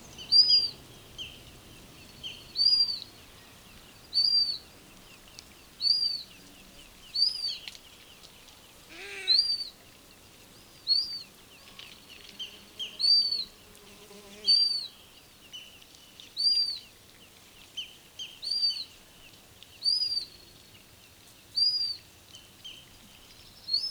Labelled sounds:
Short-billed Gull (Larus brachyrhynchus)
- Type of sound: begging call